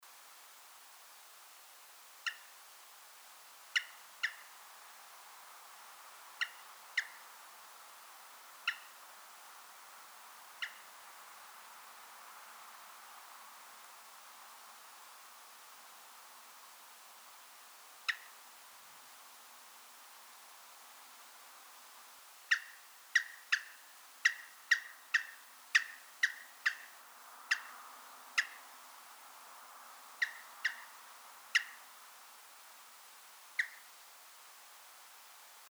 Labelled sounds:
Levaillant's Woodpecker (Picus vaillantii)
- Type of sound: call
- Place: Park Okaimden منتزه أوكيمدن (near Igunane), Al Haouz, Marrakech-Safi, Morocco
- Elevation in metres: 2400
- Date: 2022-12-13 12:49